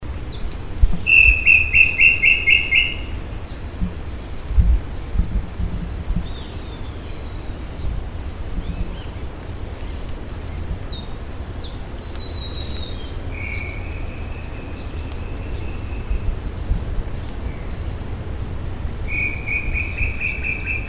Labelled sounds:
Brown Tinamou (Crypturellus obsoletus)
- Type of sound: song
- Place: RPPN Solo Sagrado, São Paulo - SP, Brazil
- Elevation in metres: 800
- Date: 2010-09-22 06:30
- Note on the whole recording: FNJV 30237